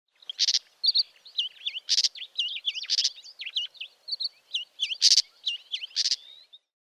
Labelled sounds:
Karoo Scrub Robin (Cercotrichas coryphoeus)
- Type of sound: call
- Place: Akkerendam NR, Calvinia, Northern Cape, South Africa
- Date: 2017-09-22 09:00